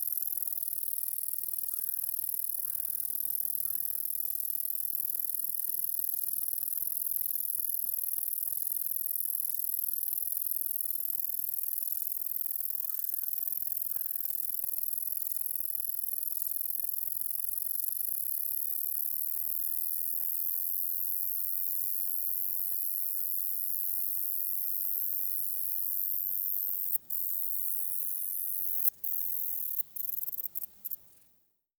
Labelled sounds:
Large Saw-tailed Bush-cricket (Polysarcus denticauda)
- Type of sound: calling song